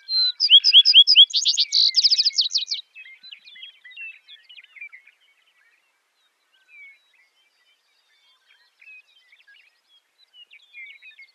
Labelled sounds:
Vesper Sparrow (Pooecetes gramineus)
- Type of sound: song